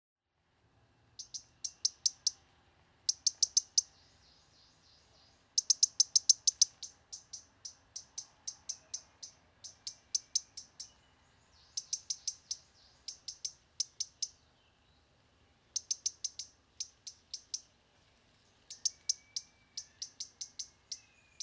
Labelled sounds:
Slaty-blue Flycatcher (Ficedula tricolor)
- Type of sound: call
- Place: Srinagar--Shankaracharya Forest, Jammu and Kashmir, India
- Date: 2019-07-05 5:25